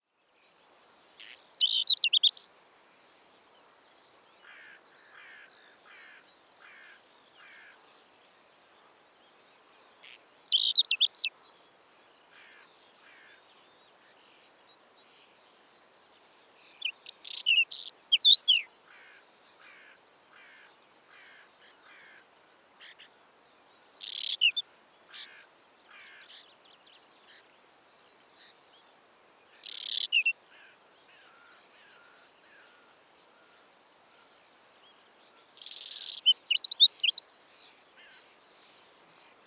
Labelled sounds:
Whinchat (Saxicola rubetra)
- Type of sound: song
- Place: Reola, Kambja Parish, Tartu County, Estonia
- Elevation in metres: 30
- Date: 2022-06-08 07:00